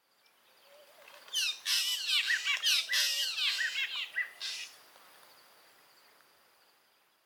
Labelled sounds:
Glossy-backed Drongo (Dicrurus divaricatus)
- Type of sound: call
- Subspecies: divaricatus
- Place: Lompoul, Louga Region, Senegal
- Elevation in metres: 20
- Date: 2019-12-01 08:00
- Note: At least two birds calling as a Dark Chanting Goshawk flew right past